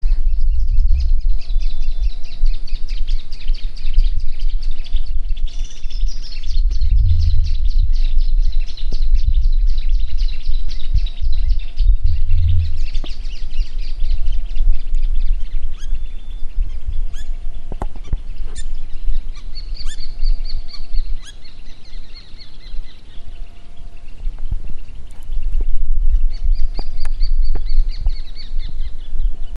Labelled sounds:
Streak-fronted Thornbird (Phacellodomus striaticeps)
- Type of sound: song
- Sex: female, male
- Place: Ridge between Pulquina and Saipina, Santa Cruz dept., Bolivia
- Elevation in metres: 1700
- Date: 2013-07-29 10:30